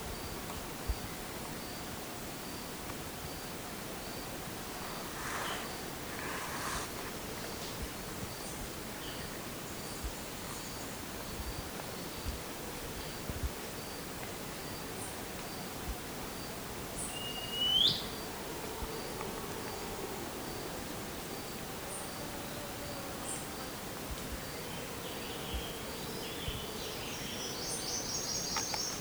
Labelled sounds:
Loja Tyrannulet (Zimmerius flavidifrons)
- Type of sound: call